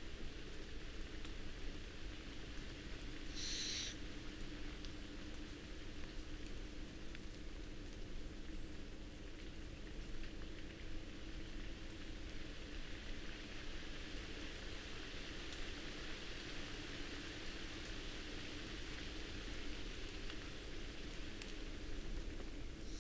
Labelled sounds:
Little Owl (Athene noctua)
- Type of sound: call